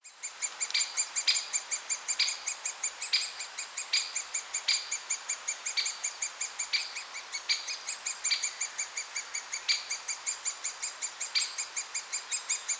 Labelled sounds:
Great Spotted Woodpecker (Dendrocopos major)
- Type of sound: alarm call, begging call
- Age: adult, juvenile
- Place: Hochtaunuskreis (near Oberursel (Taunus)), Darmstadt, Hessen, Germany
- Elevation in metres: 220
- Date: 2020-05-18 16:30
- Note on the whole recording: close to the nest hole